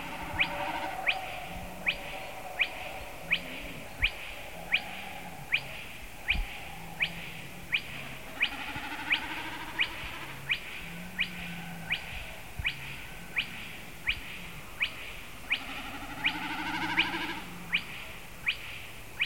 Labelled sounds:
Spotted Crake (Porzana porzana)
- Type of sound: song